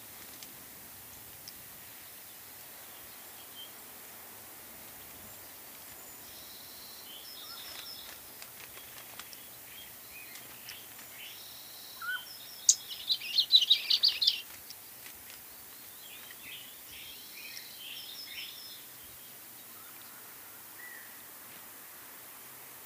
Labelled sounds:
Black-throated Grey Warbler (Setophaga nigrescens)